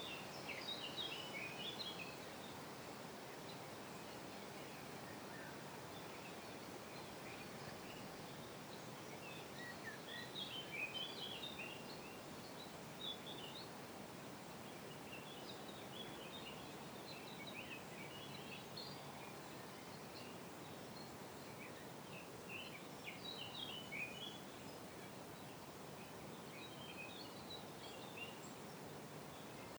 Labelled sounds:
Eurasian Blackcap (Sylvia atricapilla)
- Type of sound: song